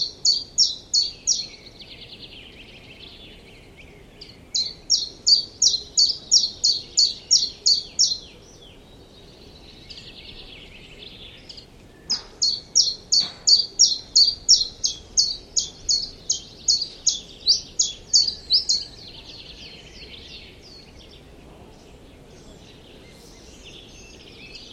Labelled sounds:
Common Chiffchaff (Phylloscopus collybita)
- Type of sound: song